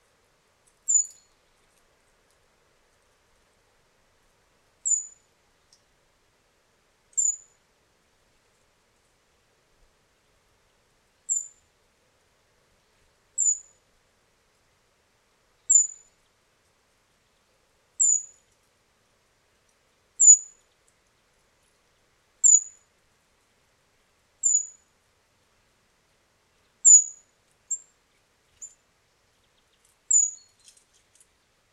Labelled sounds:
Eurasian Treecreeper (Certhia familiaris)
- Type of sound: call